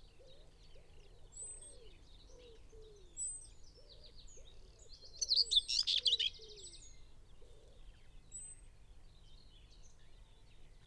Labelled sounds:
Common Whitethroat (Curruca communis)
- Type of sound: song